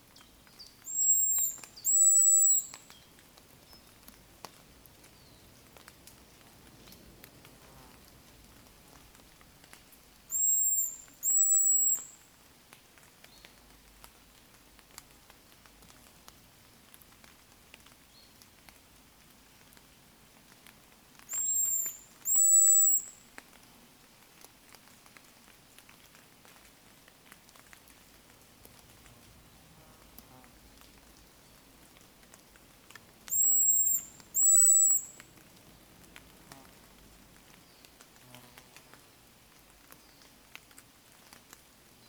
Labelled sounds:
Eurasian Pygmy Owl (Glaucidium passerinum)
- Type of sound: call